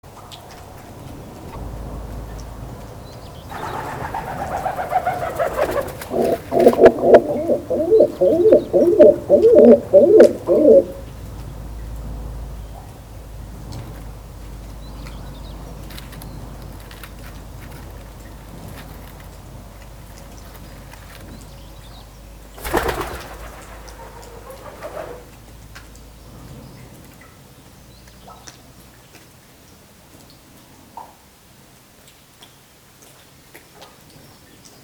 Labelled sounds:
Hill Pigeon (Columba rupestris)
- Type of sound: call, wingbeats
- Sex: male
- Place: Khorolskiy rayon, Primorskiy kray, Russian Federation
- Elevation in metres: 100
- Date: 2015-05-03 10:30